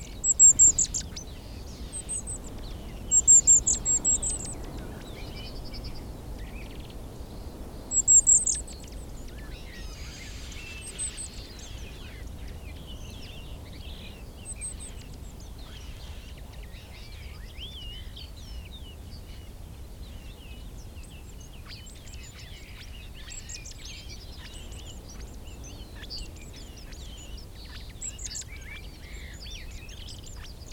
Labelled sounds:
Long-tailed Tit (Aegithalos caudatus)